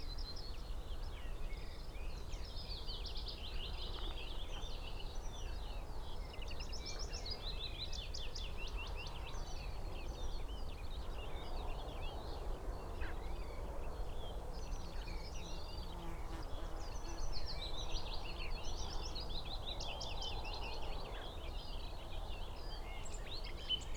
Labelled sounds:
Eurasian Blackcap (Sylvia atricapilla)
- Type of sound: song